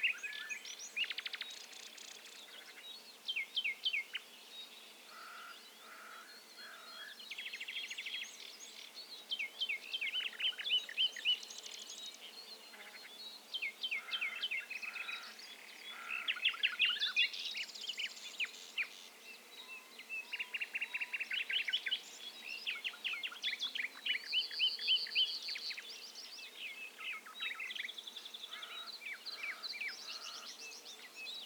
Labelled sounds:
Common Nightingale (Luscinia megarhynchos)
- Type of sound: song